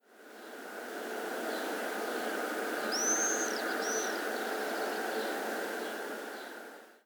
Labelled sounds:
Common Swift (Apus apus)
- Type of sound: flight call
- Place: Katowice Voivodeship (near Katowice), Katowice, śląskie, Poland
- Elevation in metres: 320
- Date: 2019-06-12 04:17